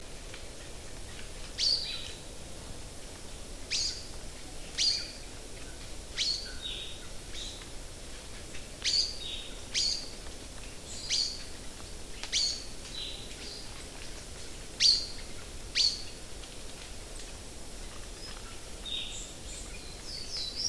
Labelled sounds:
Restinga Tyrannulet (Phylloscartes kronei)
- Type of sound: call
- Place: Itapoá - Volta Velha, Santa Catarina, Brazil
- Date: 2004-08-09 09:00
- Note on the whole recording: ID certainty 100%. (Archiv. tape 333 side B track 11 seq. A)